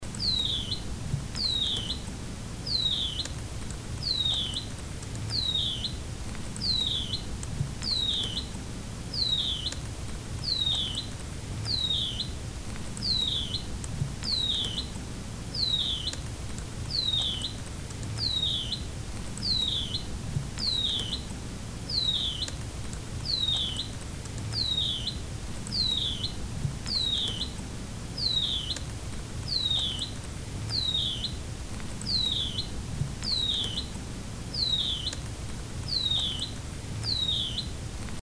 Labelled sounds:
Band-winged Nightjar (Systellura longirostris)
- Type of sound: call, nocturnal flight call
- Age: adult
- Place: Curacaví, Melipilla, Región Metropolitana, Chile
- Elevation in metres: 400
- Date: 2020-12-18 09:30
- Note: Comienza a vocalizar en el crepúsculo, muy sincronizada con la luna, días antes cuando no se asomaba la luna no cantaba